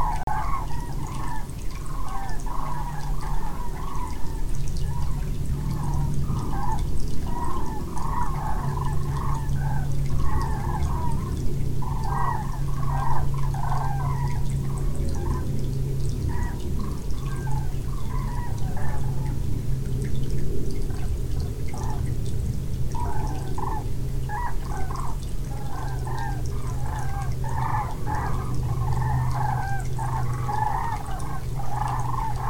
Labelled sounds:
Common Crane (Grus grus)